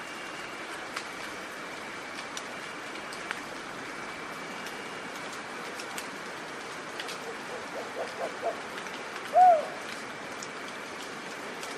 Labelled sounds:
Rufous-banded Owl (Strix albitarsis)
- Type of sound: song